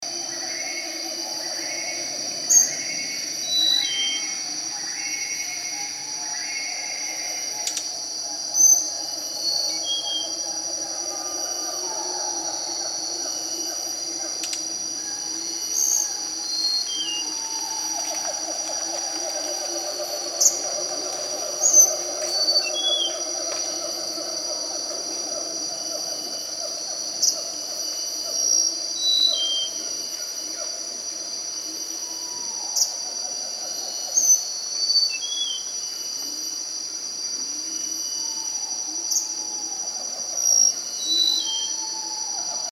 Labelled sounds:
Grey-chested Jungle Flycatcher (Cyornis umbratilis)
- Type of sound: song
- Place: Way Kambas NP, Lampung, Sumatra, Indonesia
- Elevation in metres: 30
- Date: 2016-07-13 10:34